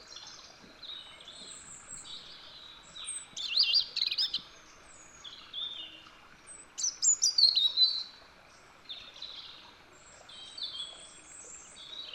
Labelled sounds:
European Robin (Erithacus rubecula)
- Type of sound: song